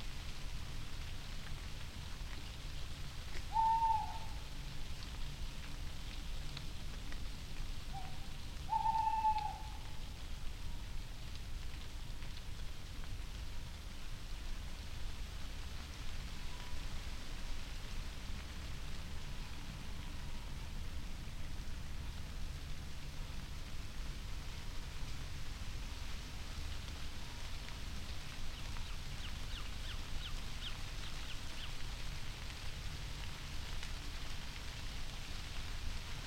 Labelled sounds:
Tawny Owl (Strix aluco)
- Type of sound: call